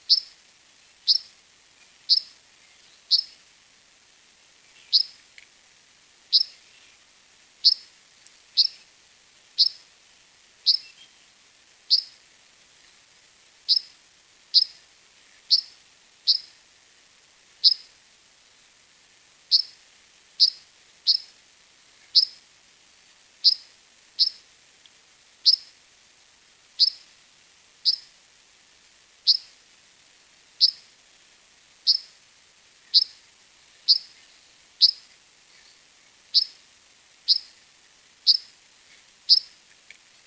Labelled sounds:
Scarlet-tufted Sunbird (Nectarinia johnstoni)
- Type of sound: call